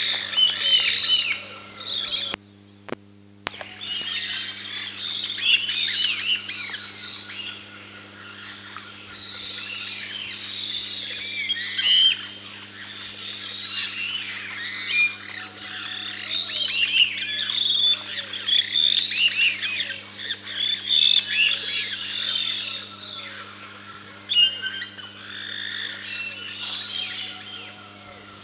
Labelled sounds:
White-bellied Parrot (Pionites leucogaster)
- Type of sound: call